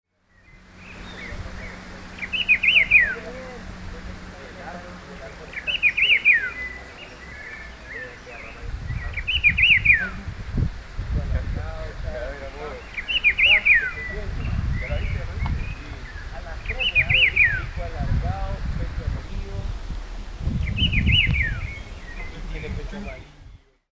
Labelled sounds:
Rufous-browed Peppershrike (Cyclarhis gujanensis)
- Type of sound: song
- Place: Zamorano campus, Río Yeguare, San Antonio de Oriente, Francisco Morazan, Honduras
- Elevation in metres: 750
- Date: 2014-07-02 03:30